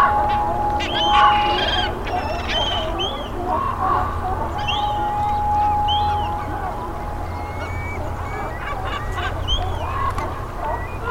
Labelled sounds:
Short-billed Gull (Larus brachyrhynchus)
- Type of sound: call